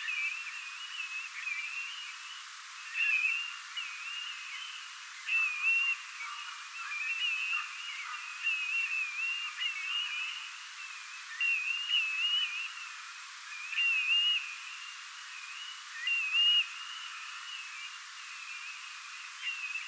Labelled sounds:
Grey Plover (Pluvialis squatarola)
- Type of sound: nocturnal flight call